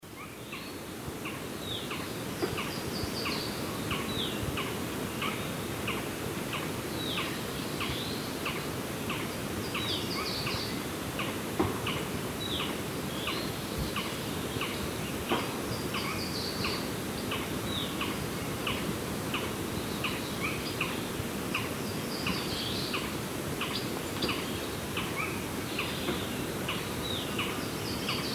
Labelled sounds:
Long-tailed Tapaculo (Scytalopus micropterus)
- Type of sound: duet
- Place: Zamora-Chinchipe: Chinapinza at 1700 m, Ecuador
- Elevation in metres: 1700
- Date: 1990-09-12 06:00